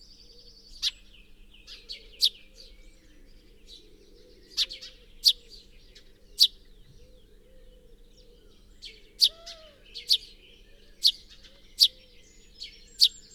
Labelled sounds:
Eurasian Tree Sparrow (Passer montanus)
- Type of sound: call